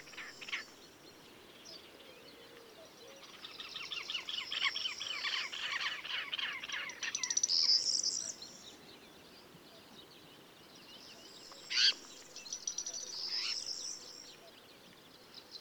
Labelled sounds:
Great Spotted Cuckoo (Clamator glandarius)
- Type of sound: call